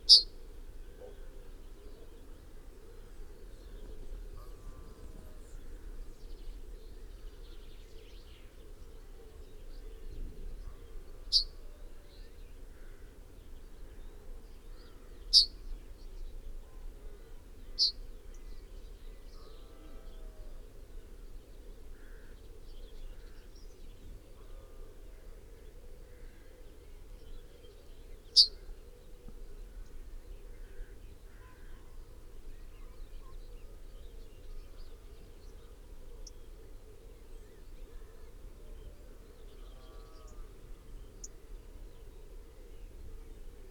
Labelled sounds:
Yellowhammer (Emberiza citrinella)
- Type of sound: call